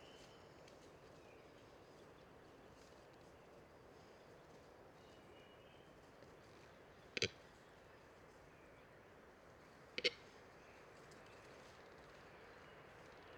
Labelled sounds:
Western Capercaillie (Tetrao urogallus)